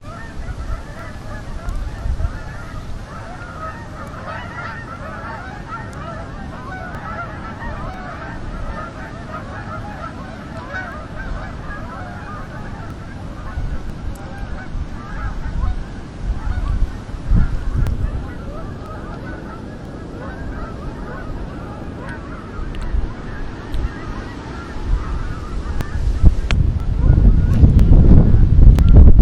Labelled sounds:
Canada Goose (Branta canadensis)
- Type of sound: flight call
- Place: Rockefeller State Park Preserve, Sleepy Hollow, New York, United States
- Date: 2011-04-15 15:00
- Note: Flyover of fairly large flock